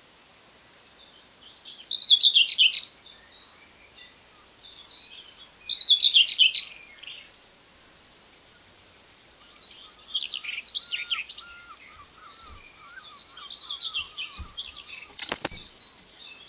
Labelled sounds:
River Warbler (Locustella fluviatilis)
- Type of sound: song